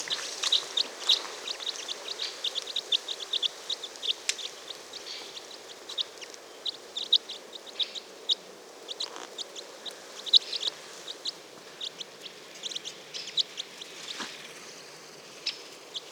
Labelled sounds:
Red Crossbill (Loxia curvirostra)
- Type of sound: flight call
- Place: Gambaiseuil, Yvelines, Île-de-France, France
- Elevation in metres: 150
- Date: 2019-12-28 09:00